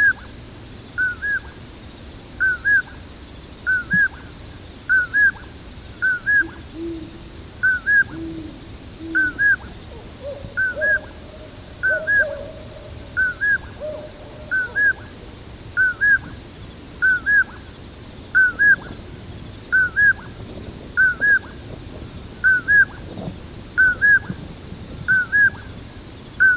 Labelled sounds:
Common Poorwill (Phalaenoptilus nuttallii)
- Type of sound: song